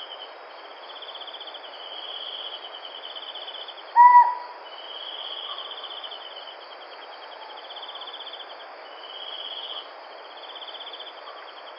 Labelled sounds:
Rinjani Scops Owl (Otus jolandae)
- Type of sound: song